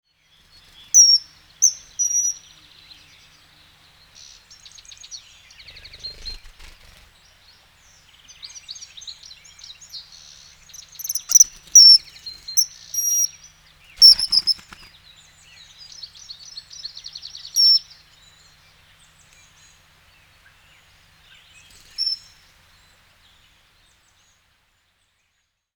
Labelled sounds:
Common Kingfisher (Alcedo atthis)
- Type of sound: call
- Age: adult
- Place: Västra Götalands län, Sweden
- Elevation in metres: 90
- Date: 2019-04-21 06:04